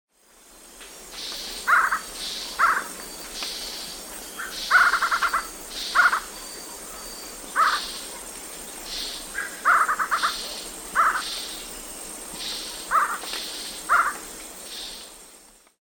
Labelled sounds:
Black-crowned Antshrike (Thamnophilus atrinucha)
- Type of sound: alarm call
- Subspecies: atrinucha
- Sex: male
- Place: Esmeraldas: Playa de Oro, village and vicinity, Río Santiago, Ecuador
- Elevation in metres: 80
- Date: 1997-08-15